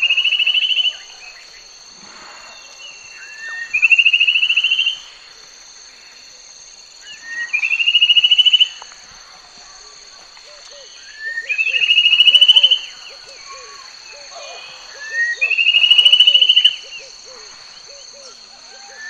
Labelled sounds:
Grey-capped Warbler (Eminia lepida)
- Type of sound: song